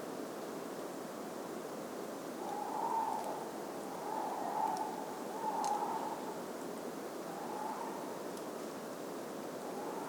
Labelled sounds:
Tawny Owl (Strix aluco)
- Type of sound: song